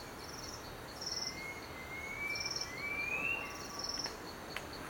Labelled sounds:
Fraser's Rufous Thrush (Stizorhina fraseri)
- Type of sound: song
- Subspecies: vulpina
- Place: Semuliki National Park, Bundibugyo, Western Region, Uganda
- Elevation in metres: 700
- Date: 2023-07-04 10:30